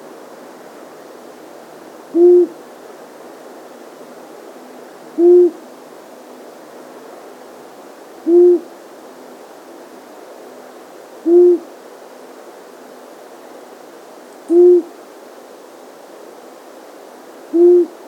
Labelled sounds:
Long-eared Owl (Asio otus)
- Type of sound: song